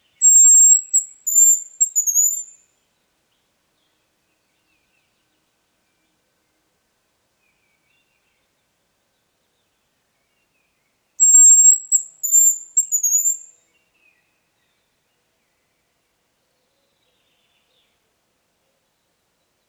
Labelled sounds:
Hazel Grouse (Tetrastes bonasia)
- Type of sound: song